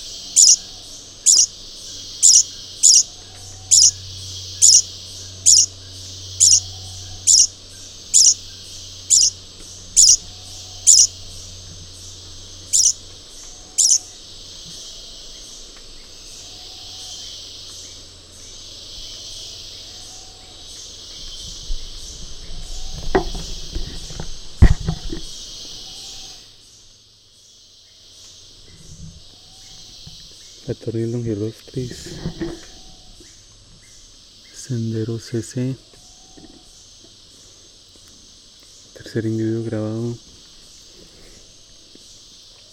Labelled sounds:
Long-billed Hermit (Phaethornis longirostris)
- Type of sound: song